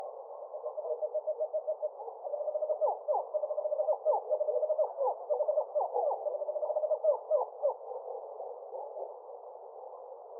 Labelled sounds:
Tropical Screech Owl (Megascops choliba)
- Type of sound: call, song
- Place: José de la Quintana, Santa María, Córdoba, Argentina
- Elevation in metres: 500
- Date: 2023-07-24 21:00